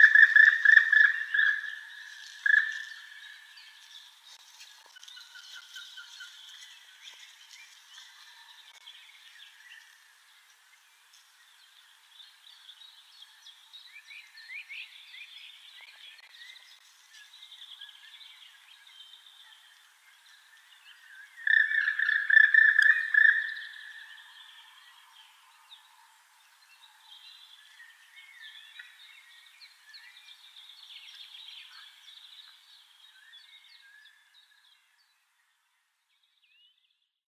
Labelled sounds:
Black Woodpecker (Dryocopus martius)
- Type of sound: call